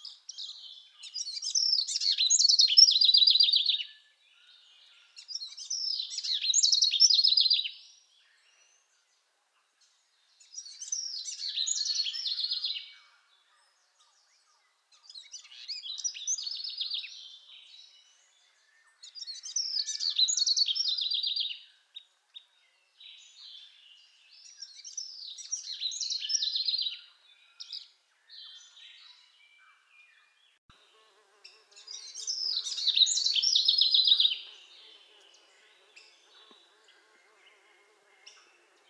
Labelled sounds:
House Wren (Troglodytes aedon)
- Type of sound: song